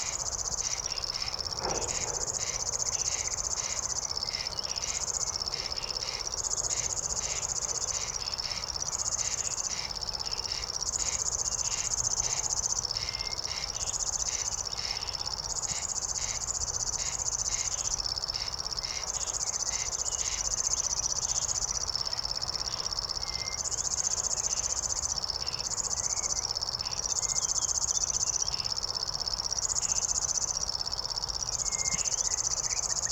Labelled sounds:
River Warbler (Locustella fluviatilis)
- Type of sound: song